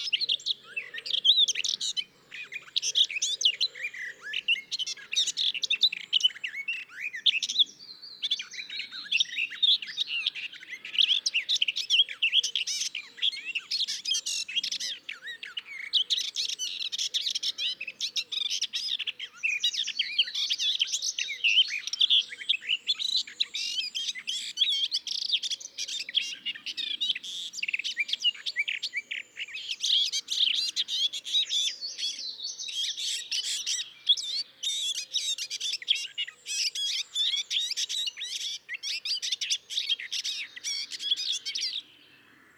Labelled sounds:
Garden Warbler (Sylvia borin)
- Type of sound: song